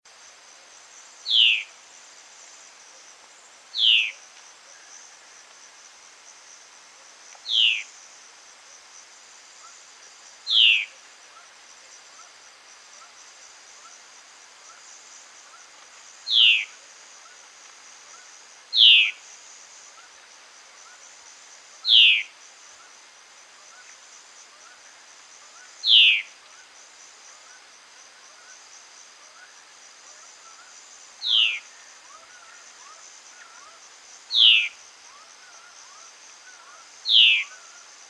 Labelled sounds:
White-rumped Monjita (Xolmis velatus)
- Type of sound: dawn song
- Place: Divinópolis do Tocantins, Tocantins, Brazil
- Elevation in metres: 250
- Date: 2004-05-10 18:35
- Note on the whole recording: DCB 476-4